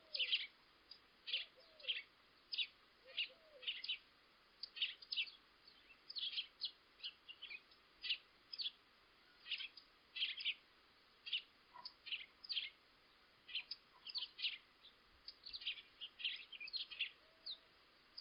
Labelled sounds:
Yellow-throated Sparrow (Gymnoris xanthocollis)
- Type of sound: call
- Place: Al Sikak, Al Udayd, Eastern Province, Saudi Arabia
- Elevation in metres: 10
- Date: 2021-04-09 07:30